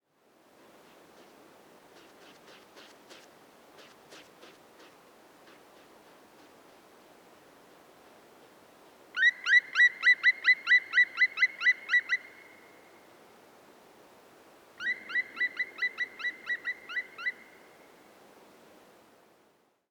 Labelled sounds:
Black Woodpecker (Dryocopus martius)
- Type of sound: flight call, wingbeats
- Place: Pada-Aruküla, Viru-Nigula Parish, Lääne-Viru County, Estonia
- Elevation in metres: 70
- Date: 2023-10-27 09:00